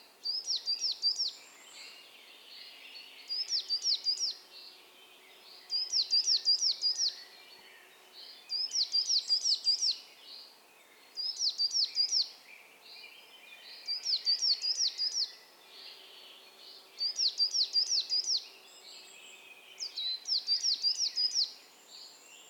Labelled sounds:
Coal Tit (Periparus ater)
- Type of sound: song